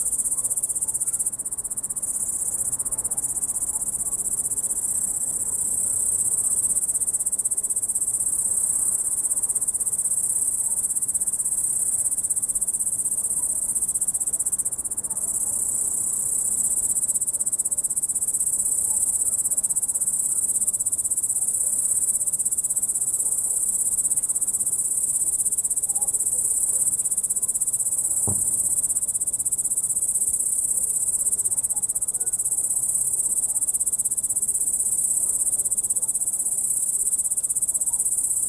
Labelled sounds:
Upland Green Bush-cricket (Tettigonia cantans)
- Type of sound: calling song